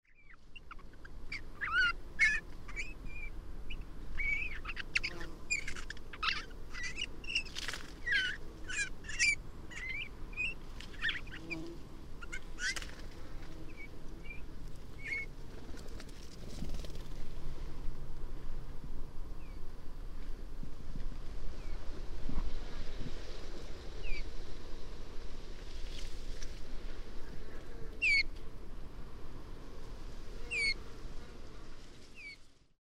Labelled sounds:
Azores Bullfinch (Pyrrhula murina)
- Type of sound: call, song, subsong
- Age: adult
- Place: Pico Bartolomeu, Povoação, Azores, Portugal
- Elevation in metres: 800
- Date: 2023-09-09 11:00
- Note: Low song or subsong while feeding, at 00:16 taking off and relocating to another bush and starting to call